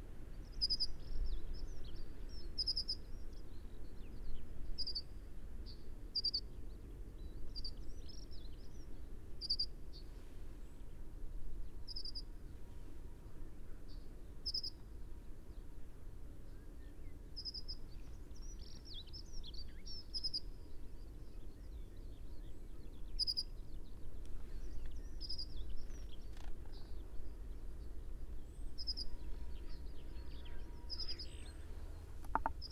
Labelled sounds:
Dunnock (Prunella modularis)
- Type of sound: call